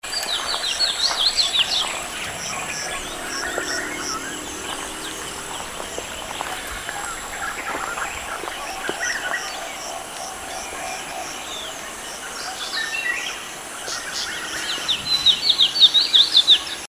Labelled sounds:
Black-capped Woodland Warbler (Phylloscopus herberti)
- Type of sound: song
- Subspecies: camerunensis
- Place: Kilum Ijim Protected Area, Lake Oku, Cameroon
- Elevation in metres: 2300
- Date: 2012-04-04
- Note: Not seen but sounds close to Chappuis recordings, I was walking along the dirt road trying to get closer